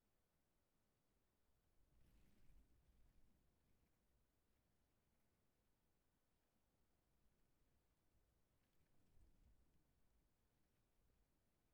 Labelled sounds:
Brown Skua (Stercorarius antarcticus)